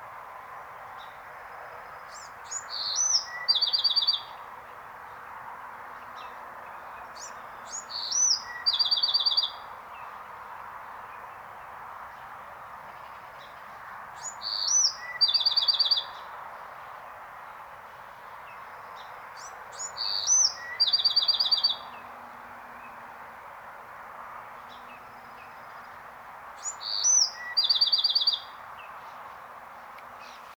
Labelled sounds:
Bewick's Wren (Thryomanes bewickii)
- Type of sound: song